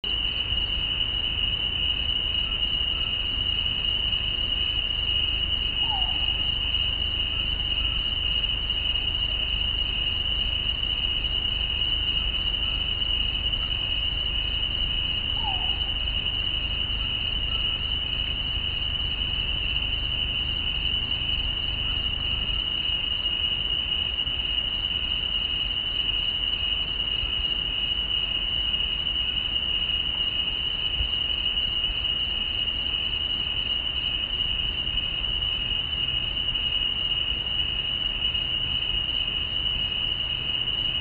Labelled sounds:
Mountain Scops Owl (Otus spilocephalus)
- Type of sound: song
- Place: Tambon Ban Luang, Amphoe Chom Thong, Chang Wat Chiang Mai, Thailand
- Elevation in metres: 1500
- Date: 2019-01-13 20:00